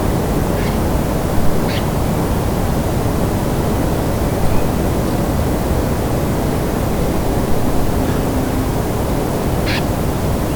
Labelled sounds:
Common Snipe (Gallinago gallinago)
- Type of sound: flight call
- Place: Amersfoort, Amersfoort, Utrecht, Netherlands
- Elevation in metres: 10
- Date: 2019-02-13 05:55